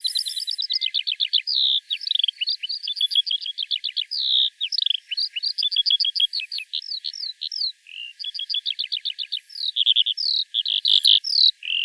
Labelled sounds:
Eurasian Skylark (Alauda arvensis)
- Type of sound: song
- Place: Tószeg, Szolnoki, Jasz-Nagykun-Szolnok, Hungary
- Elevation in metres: 80
- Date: 2013-05-06 11:14